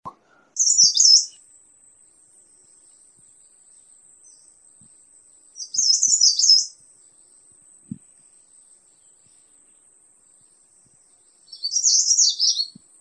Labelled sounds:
Davison's Leaf Warbler (Phylloscopus intensior)
- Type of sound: call, song
- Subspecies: intensior
- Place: Khao Soi Dao Tai, Khao Soi Dao Wildlife Sanctuary, Tambon Thap Sai, Amphoe Pong Nam Ron, Chang Wat Chanthaburi, Thailand
- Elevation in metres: 1500
- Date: 2010-01-09 11:00
- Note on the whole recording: Amplified slightly; hill evergreen forest